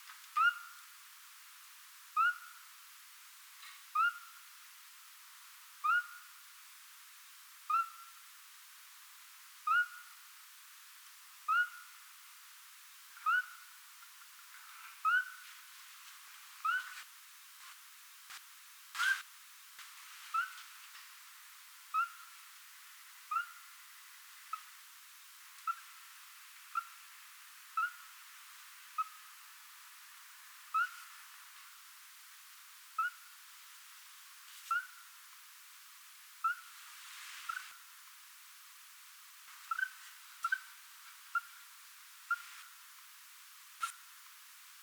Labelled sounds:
Eurasian Scops Owl (Otus scops)
- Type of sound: call
- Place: Arcille Ovest (near Arcille), Provincia di Grosseto, Toscana, Italy
- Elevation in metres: 50
- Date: 2014-10-23 19:00